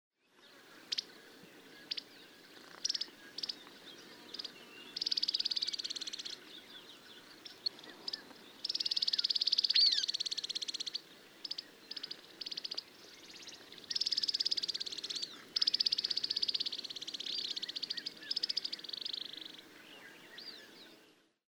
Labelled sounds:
African Firefinch (Lagonosticta rubricata)
- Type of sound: call
- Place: Plains around Chelinda, Nyika NP, Malawi
- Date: 2017-12-11 09:00